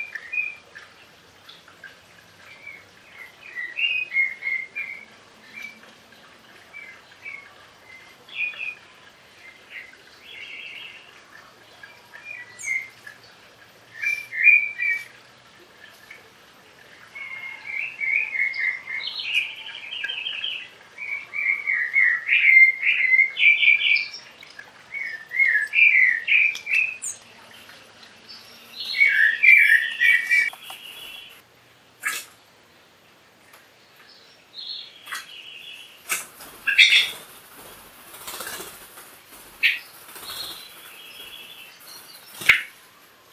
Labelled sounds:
Pale-breasted Thrush (Turdus leucomelas)
- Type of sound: song